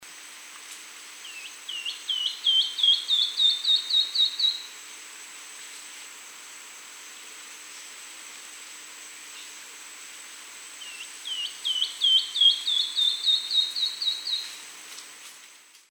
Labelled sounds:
Long-winged Antwren (Myrmotherula longipennis)
- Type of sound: song
- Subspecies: paraensis
- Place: Serra dos Carajás. Rio Parauapebas, Brazil
- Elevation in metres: 170
- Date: 2002-01-28 13:21